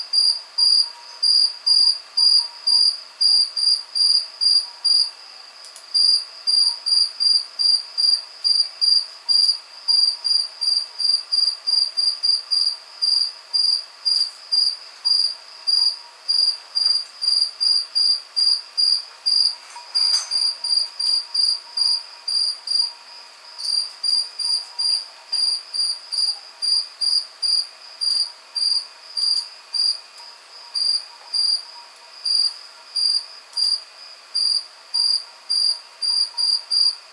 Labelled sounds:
Field Cricket (Gryllus campestris)